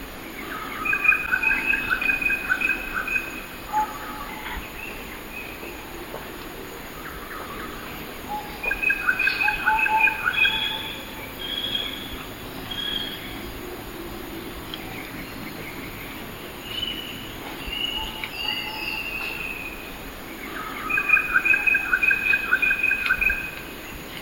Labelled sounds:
Greater Racket-tailed Drongo (Dicrurus paradiseus)
- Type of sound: call, song
- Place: Klias Forest Reserve, Sabah, Borneo, Malaysia
- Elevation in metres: 30
- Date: 2014-10-31 09:00